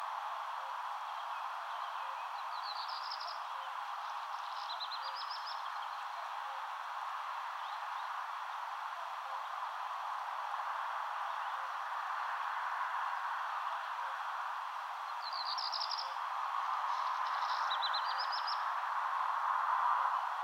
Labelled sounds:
Black Redstart (Phoenicurus ochruros)
- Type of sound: song
- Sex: male
- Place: Arrondissement de Compiègne (near Candor), Oise, Hauts-de-France, France
- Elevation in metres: 70
- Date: 2022-05-02 05:00
- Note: Nocmig : enregistreur Zoom H5, micros omnidirectionnels (stéréo), high pass filter 500 Hz Habitat : village, openfields, boisements SNR : 18 dB (ISO/ITU)